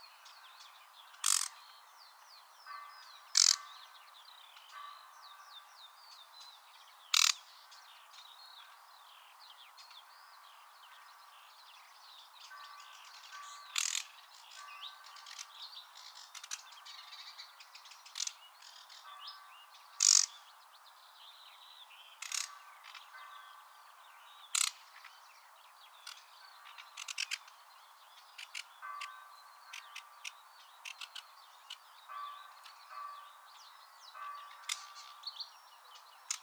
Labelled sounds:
Sedge Warbler (Acrocephalus schoenobaenus)
- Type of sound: call